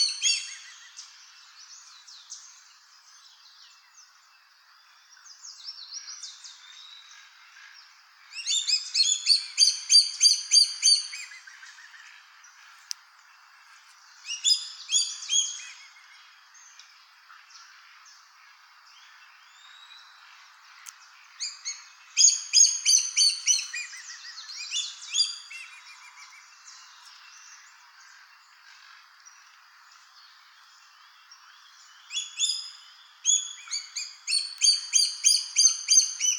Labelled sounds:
Common Black Hawk (Buteogallus anthracinus)
- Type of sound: song